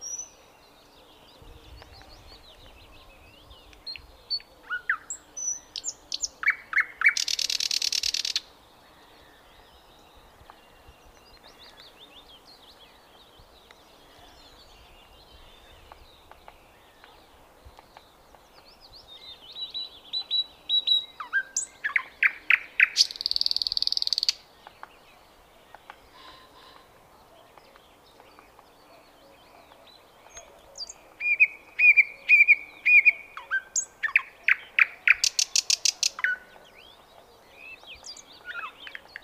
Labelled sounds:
Thrush Nightingale (Luscinia luscinia)
- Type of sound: song